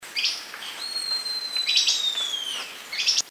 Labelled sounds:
Sharpbill (Oxyruncus cristatus)
- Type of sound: song
- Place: Ubatuba, SP. Folha Seca, Brazil
- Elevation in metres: 10
- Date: 1999-02-28 09:26